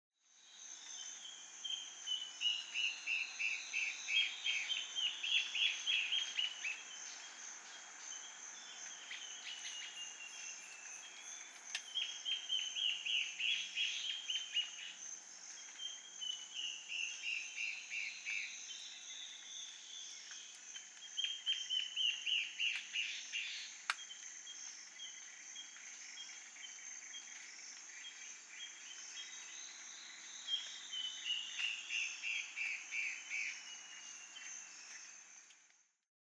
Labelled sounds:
Yellow-browed Antbird (Hypocnemis hypoxantha)
- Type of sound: song
- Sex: female, male
- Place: Manacapuru, Amazonas, Brazil
- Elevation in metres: 30
- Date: 2014-07-18 07:00